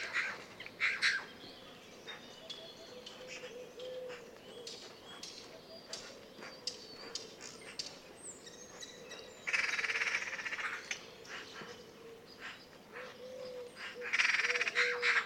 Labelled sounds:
Eurasian Magpie (Pica pica)
- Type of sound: call